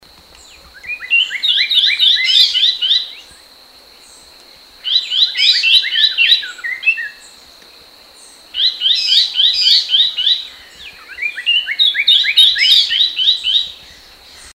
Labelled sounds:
Black-collared Apalis (Oreolais pulcher)
- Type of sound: song
- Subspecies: pulcher
- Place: Mount Oku, Bamenda Highlands, Cameroon
- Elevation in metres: 2300
- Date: 2012-04-05